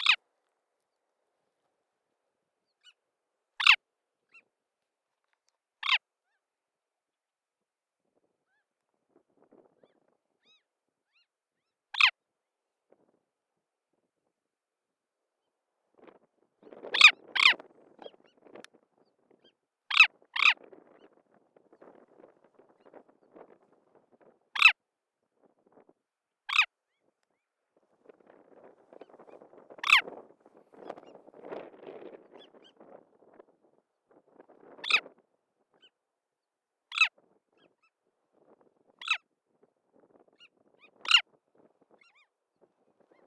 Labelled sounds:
Long-tailed Jaeger (Stercorarius longicaudus)
- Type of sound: alarm call